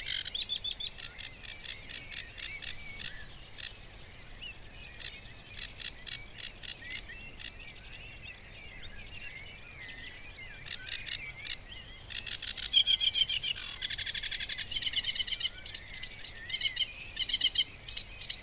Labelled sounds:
Sedge Warbler (Acrocephalus schoenobaenus)
- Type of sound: song